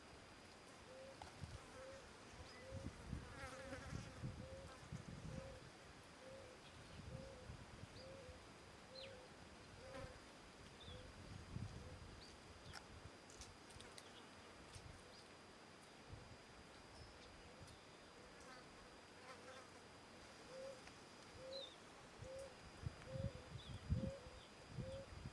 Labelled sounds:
Ruddy Ground Dove (Columbina talpacoti)
- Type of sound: song
- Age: adult
- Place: Córrego Batalha, Paracatu, Minas Gerais, Brazil
- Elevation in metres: 950
- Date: 2023-09-28 13:03
- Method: in the hand